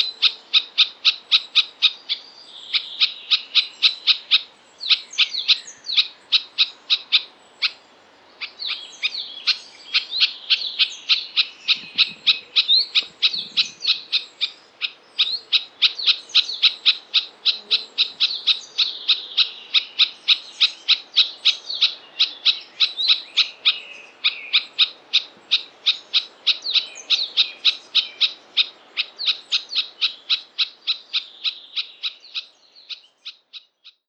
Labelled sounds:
Garden Warbler (Sylvia borin)
- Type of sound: alarm call